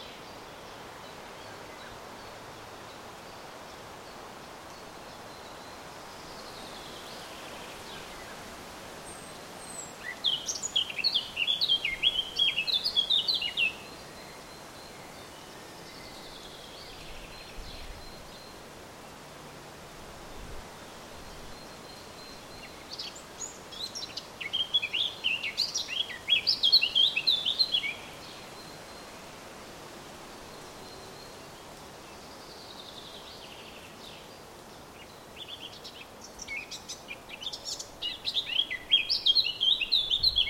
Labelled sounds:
Eurasian Blackcap (Sylvia atricapilla)